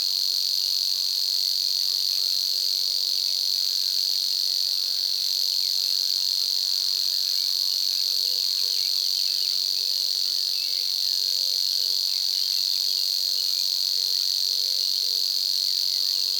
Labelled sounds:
Savi's Warbler (Locustella luscinioides)